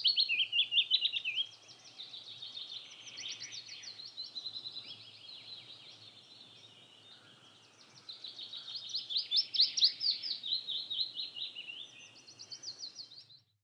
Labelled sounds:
Willow Warbler (Phylloscopus trochilus)
- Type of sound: song